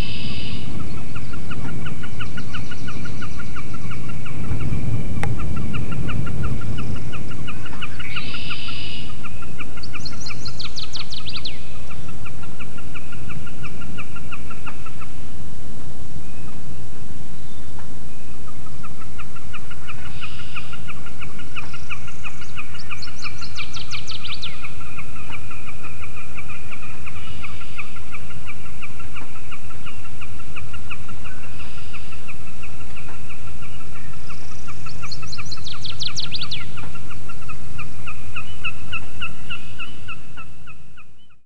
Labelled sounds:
Northern Waterthrush (Parkesia noveboracensis)
- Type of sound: song